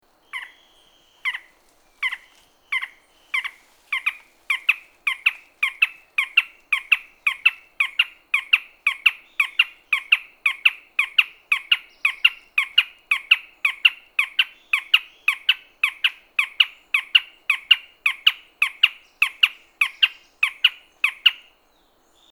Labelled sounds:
Long-tailed Tapaculo (Scytalopus micropterus)
- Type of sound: song
- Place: Santa Cecilia track, above Paquisha, Zamora-Chinchipe, Ecuador
- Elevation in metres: 1700
- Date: 2011-08-09 06:50